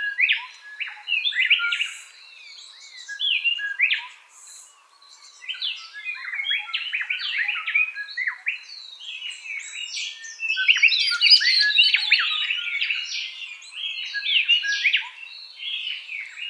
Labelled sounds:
Whiskered Wren (Pheugopedius mystacalis)
- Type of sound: song